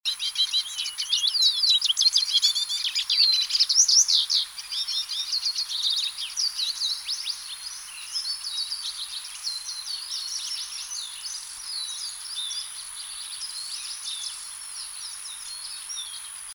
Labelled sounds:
Lesser Goldfinch (Spinus psaltria)
- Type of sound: song
- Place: San Pedro River National Conservation Area (San Pedro House), Cochise County, Arizona, United States
- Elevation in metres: 1200
- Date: 2016-08-18 15:00